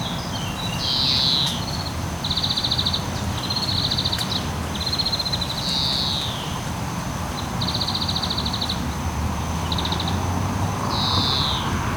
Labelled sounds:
European Greenfinch (Chloris chloris)
- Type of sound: song
- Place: Santiago (near Tavira), Tavira, Faro, Portugal
- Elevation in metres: 10
- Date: 2019-07-10 10:59